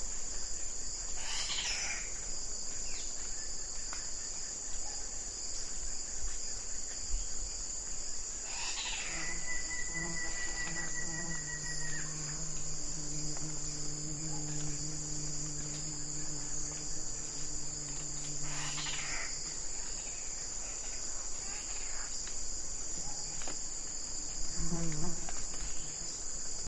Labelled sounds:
Squirrel Cuckoo (Piaya cayana)
- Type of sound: call